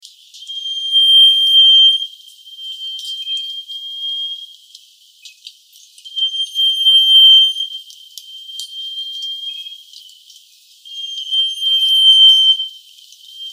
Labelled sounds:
Green Cochoa (Cochoa viridis)
- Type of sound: song
- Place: Tam Dao National Park, Vietnam
- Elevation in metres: 1100
- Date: 2010-03-23